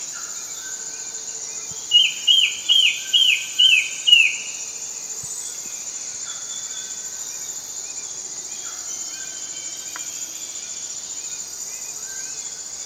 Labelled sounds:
Black-headed Antbird (Percnostola rufifrons)
- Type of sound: song
- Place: Itacoatiara, Itacoatiara, Amazonas, Brazil
- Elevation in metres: 20
- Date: 2018-05-28 07:00